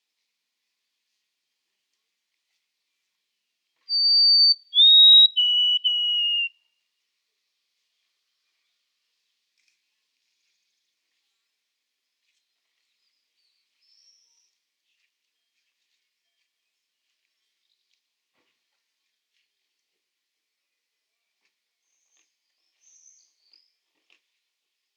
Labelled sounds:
White-throated Sparrow (Zonotrichia albicollis)
- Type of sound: song